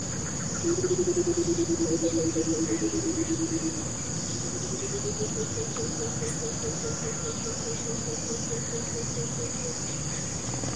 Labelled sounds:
White-browed Coucal (Centropus superciliosus)
- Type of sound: Song
- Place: Mazimbu, Morogoro, Tanzania
- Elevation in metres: 500
- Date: 2011-12-05 09:00